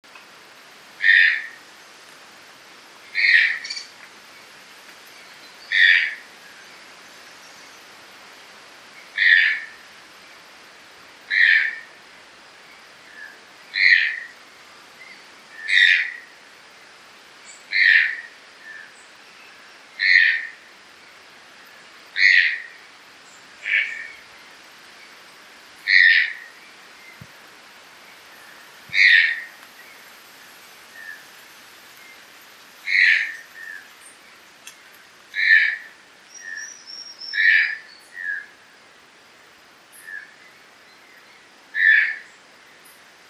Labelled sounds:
Green-billed Toucan (Ramphastos dicolorus)
- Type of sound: song
- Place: Florianópolis, Pousada sitio dos tucanos, Santa Catarina, Brazil
- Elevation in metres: 20
- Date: 2018-04-12 7:46